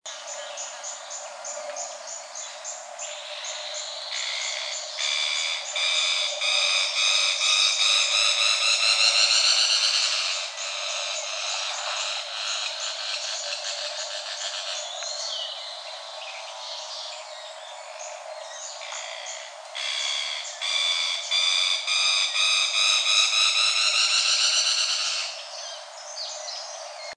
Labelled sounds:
Fire-tufted Barbet (Psilopogon pyrolophus)
- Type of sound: song
- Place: Sumatra, Gunung Kerinci, Indonesia
- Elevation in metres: 2200
- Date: 2018-07-05 09:00